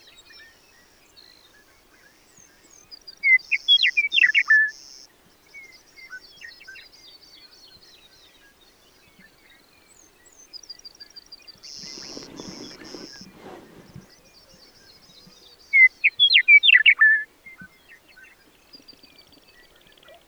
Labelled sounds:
Western Meadowlark (Sturnella neglecta)
- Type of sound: song